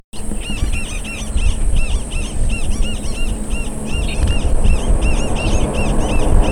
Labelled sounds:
White-browed Crake (Poliolimnas cinereus)
- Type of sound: call
- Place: Numundo, West New Britain Province, Papua New Guinea
- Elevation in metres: 10
- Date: 2015-04-15 09:30
- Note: Calling from thick swampy grass